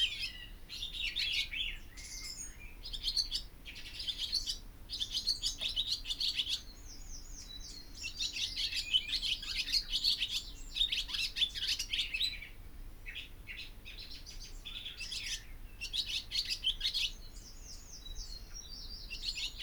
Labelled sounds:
Barn Swallow (Hirundo rustica)
- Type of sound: song